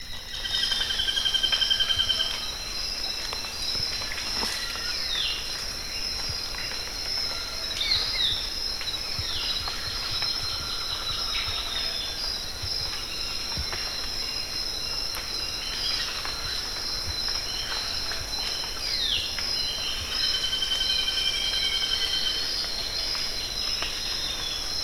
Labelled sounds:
Red-stained Woodpecker (Veniliornis affinis)
- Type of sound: call
- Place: Rio Cristalino Jungle Lodge, Mato Grosso, Brazil
- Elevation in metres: 200
- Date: 2005-07-22 07:00
- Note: ID certainty 80%. (Archiv. tape 372 side B track 40 seq. A)